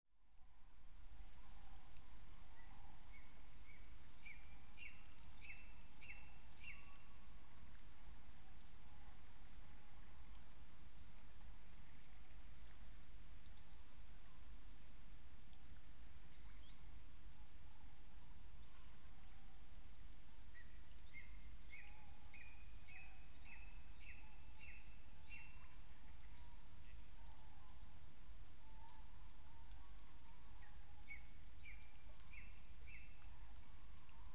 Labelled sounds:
Greater Spotted Eagle (Clanga clanga)
- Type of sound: call, flight call
- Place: Akcja Siemianowka Bird Ringing Station (near Siemianowka), Podlaskie Voivodeship, Poland
- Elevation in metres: 150
- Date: 2021-09-13 05:30